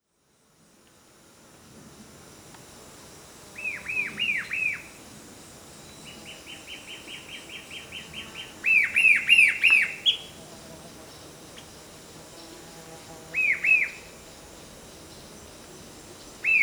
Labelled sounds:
Himalayan Cutia (Cutia nipalensis)
- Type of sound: call, song
- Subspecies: cervinicrissa
- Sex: female, male
- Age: adult
- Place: High Pines, Fraser's Hill, Pahang, Malaysia
- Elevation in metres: 1300
- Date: 2023-08-18 10:35
- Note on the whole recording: The loud song is the male, most of the chipping, especially towards the end, is the female